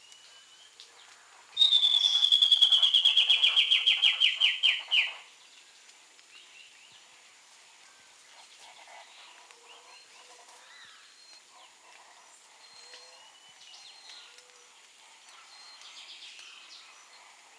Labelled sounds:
White-bellied Antbird (Myrmeciza longipes)
- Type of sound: song
- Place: Quebrada Madrigal, Cambao, Cundinamarca, Colombia
- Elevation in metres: 220
- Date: 2022-08-06 9:45